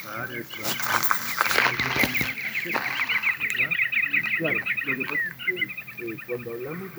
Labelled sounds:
Ornate Tinamou (Nothoprocta ornata)
- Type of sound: call
- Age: adult
- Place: San Pedro de Atacama, El Loa, Antofagasta, Chile
- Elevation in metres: 4200
- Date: 2022-12-31 09:00